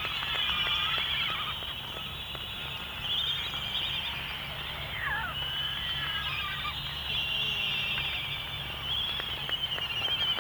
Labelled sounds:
Laysan Albatross (Phoebastria immutabilis)